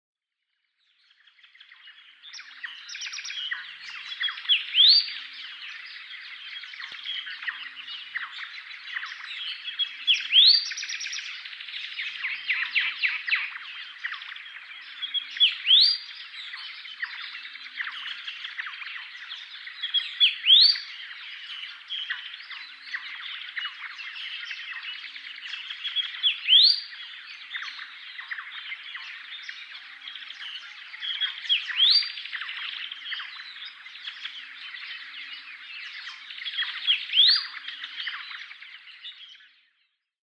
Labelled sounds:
Southern Scrub Robin (Drymodes brunneopygia)
- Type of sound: song
- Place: Nombinnie Nature Reserve, Euabalong, New South Wales, Australia
- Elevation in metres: 160
- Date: 2013-10-10 06:00